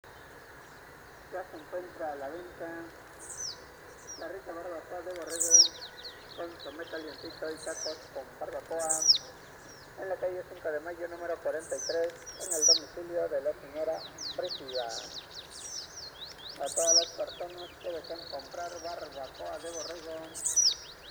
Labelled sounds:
Blue-black Grassquit (Volatinia jacarina)
- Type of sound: song
- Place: CIIDIR-Oaxaca, Santa Cruz Xoxocotlán, Oaxaca, Mexico
- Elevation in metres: 1500
- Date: 2018-08-12 09:30